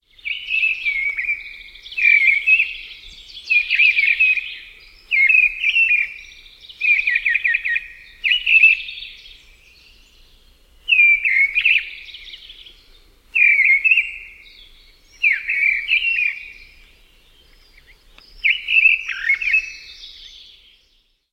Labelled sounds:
Mistle Thrush (Turdus viscivorus)
- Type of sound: song
- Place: Toivakka, Jyväskylä, Central Finland, Finland
- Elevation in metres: 180
- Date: 2007-04-24 07:00